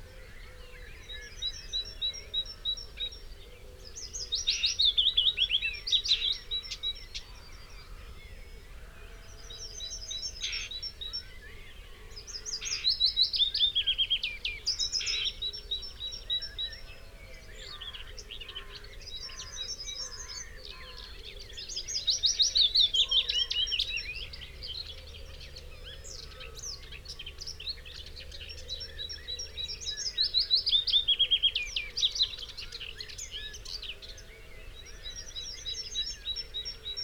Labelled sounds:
Willow Warbler (Phylloscopus trochilus)
- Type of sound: song